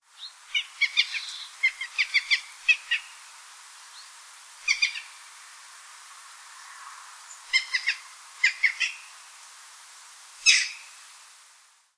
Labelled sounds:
Western Jackdaw (Coloeus monedula)
- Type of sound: call
- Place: Tellervonkatu, City Center, Jyväskylä, Central Finland, Finland
- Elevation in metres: 100
- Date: 2008-08-07 07:00